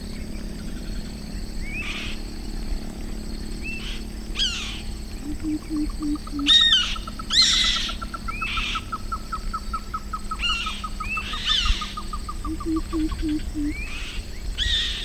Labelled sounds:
Black-winged Kite (Elanus caeruleus)
- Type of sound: alarm call